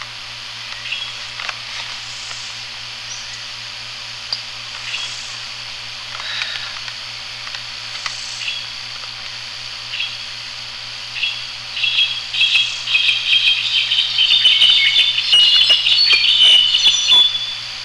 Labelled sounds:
Brown-backed Solitaire (Myadestes occidentalis)
- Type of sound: song
- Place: Tamaulipas, Rancho del Cielo, Mexico
- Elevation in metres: 1280
- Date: 1983-06-06
- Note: Full song, including introductory notes